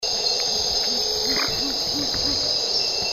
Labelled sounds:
Mottled Owl (Strix virgata)
- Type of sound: song
- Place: Belterra-Pará (Basin 261), Brazil
- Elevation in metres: 120
- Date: 2010-10-19 5:38
- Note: Basin 261- Flona do Tapajós